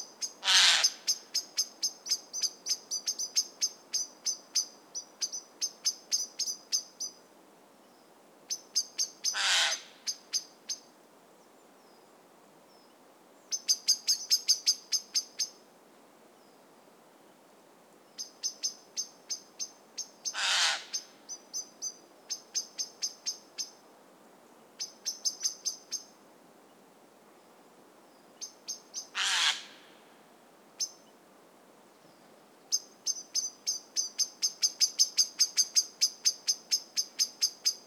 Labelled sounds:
Common Blackbird (Turdus merula)